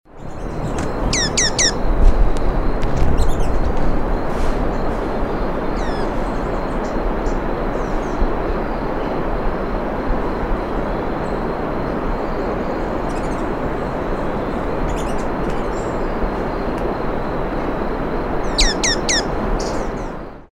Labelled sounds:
Many-spotted Hummingbird (Taphrospilus hypostictus)
- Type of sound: call
- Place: San Pedro, Manu Road, Cusco, Peru
- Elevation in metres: 1400
- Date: 2009-04-12 05:40
- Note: At hummingbird feeder